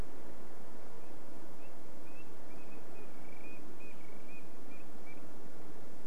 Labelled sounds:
Eurasian Stone-curlew (Burhinus oedicnemus)
- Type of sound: nocturnal flight call
- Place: La Roche-sur-Yon, Vendée, Pays de la Loire, France
- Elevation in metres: 60
- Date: 2020-07-02 23:17
- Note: High Pass filter 220 Hz